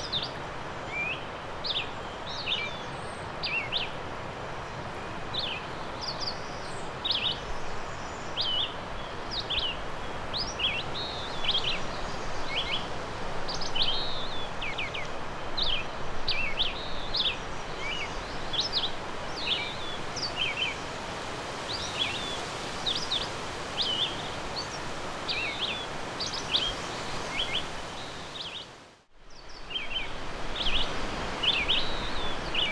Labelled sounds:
Red-eyed Vireo (Vireo olivaceus)
- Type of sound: song